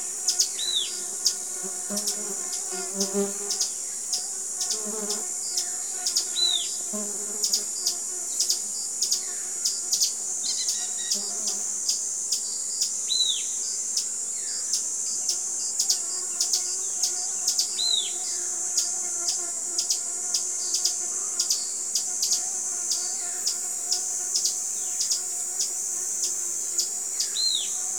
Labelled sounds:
Black-throated Antbird (Myrmophylax atrothorax)
- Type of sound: call